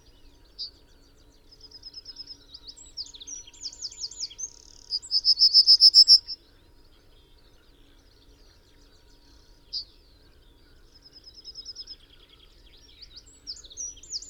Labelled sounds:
Yellowhammer (Emberiza citrinella)
- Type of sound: song